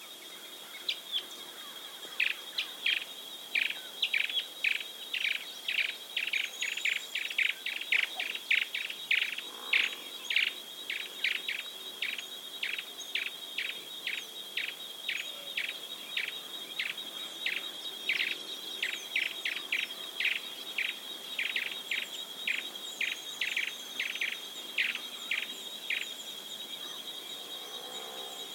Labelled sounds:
Rusty-backed Antwren (Formicivora rufa)
- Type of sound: call
- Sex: male
- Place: Parque Nacional de Ilha Grande, São Jorge do Patrocínio, Paraná., Brazil
- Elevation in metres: 380
- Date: 2020-08-30 07:00